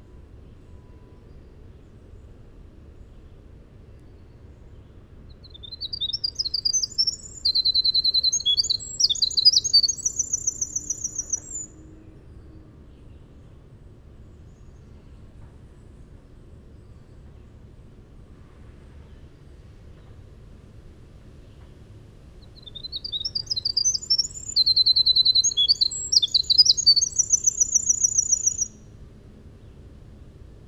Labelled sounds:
Winter Wren (Troglodytes hiemalis)
- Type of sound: song